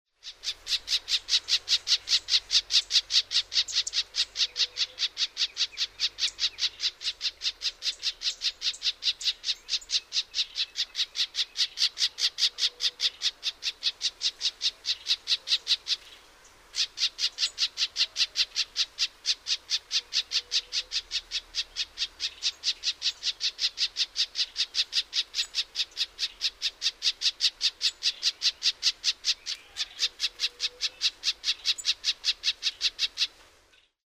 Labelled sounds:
Blue-headed Vireo (Vireo solitarius)
- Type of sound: call
- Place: Santiago Atitlán, Sololá, Guatemala
- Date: 2024-02-11 16:00